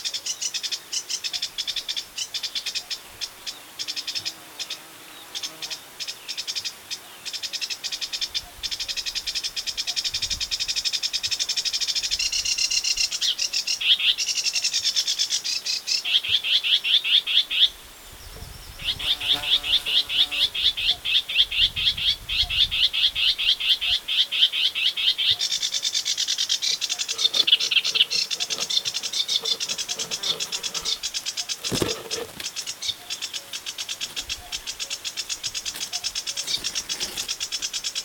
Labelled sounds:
Sedge Warbler (Acrocephalus schoenobaenus)
- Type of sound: song